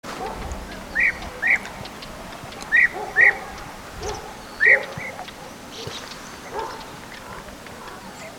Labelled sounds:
European Bee-eater (Merops apiaster)
- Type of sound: flight call
- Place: Kozlovskiy rayon, Chuvashia, Russian Federation
- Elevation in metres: 50
- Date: 2015-07-18 17:00